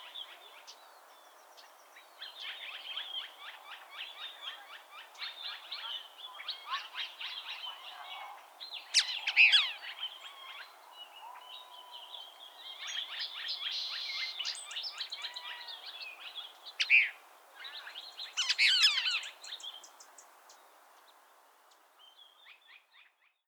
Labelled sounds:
Cassin's Kingbird (Tyrannus vociferans)
- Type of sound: call